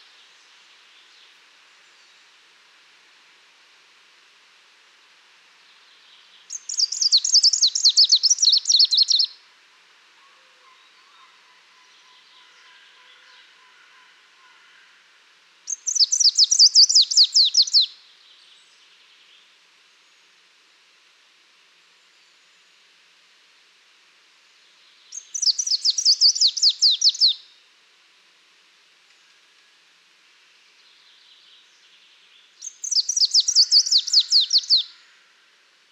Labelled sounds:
Greenish Warbler (Phylloscopus trochiloides)
- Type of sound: song